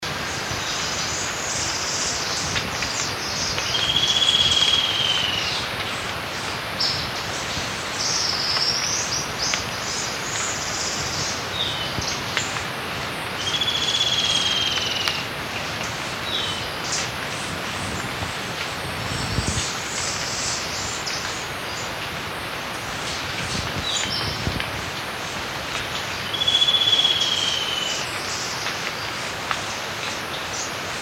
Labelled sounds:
Yellow-breasted Antwren (Herpsilochmus axillaris)
- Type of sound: song
- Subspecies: aequatorialis
- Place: Morona-Santiago: w-slope Cord. de Cutucú, Ecuador
- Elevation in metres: 1400
- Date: 2002-08-16 12:45